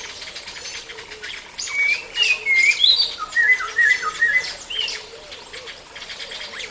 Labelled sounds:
Spotted Palm Thrush (Cichladusa guttata)
- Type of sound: song
- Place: Robert's Camp, Lake Baringo, Kenya
- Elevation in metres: 970
- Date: 2010-09-09 06:20